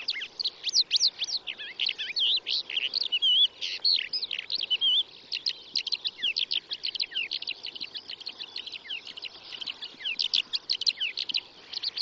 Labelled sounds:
Calandra Lark (Melanocorypha calandra)